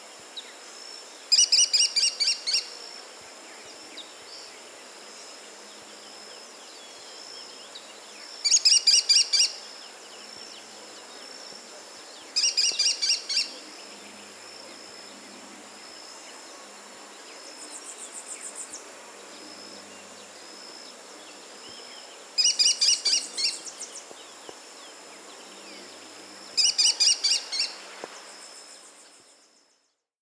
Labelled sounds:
American Kestrel (Falco sparverius)
- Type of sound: call
- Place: Mana Dulce, Cundinamarca, Colombia
- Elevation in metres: 380
- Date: 2020-06-22 08:00